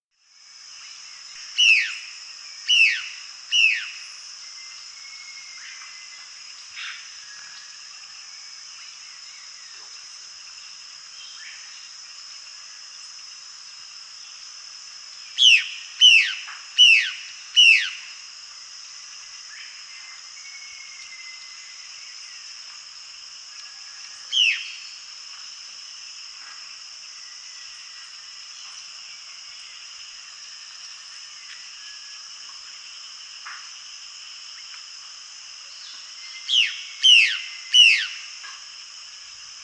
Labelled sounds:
Violaceous Jay (Cyanocorax violaceus)
- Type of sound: call
- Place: Manu Amazonia Lodge, Cuzco, Peru
- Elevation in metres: 200
- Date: 2009-07-20 18:00
- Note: ID certainty 100%. (Archiv. tape 542 side A track 10 seq. A)